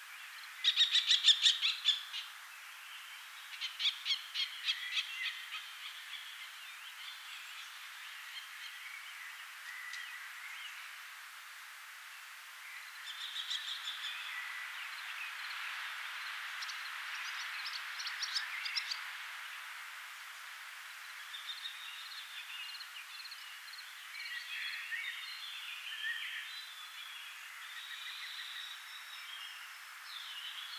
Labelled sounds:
Common Kestrel (Falco tinnunculus)